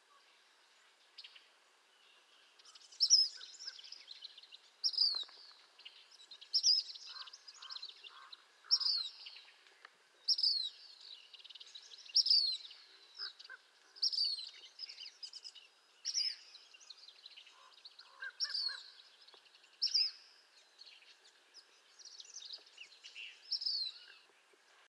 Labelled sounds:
Black Phoebe (Sayornis nigricans)
- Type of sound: song